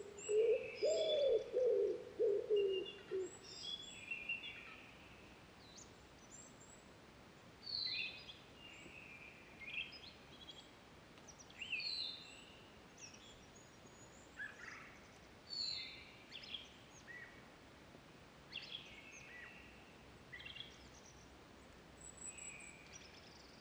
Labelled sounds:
Common Wood Pigeon (Columba palumbus)
- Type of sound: song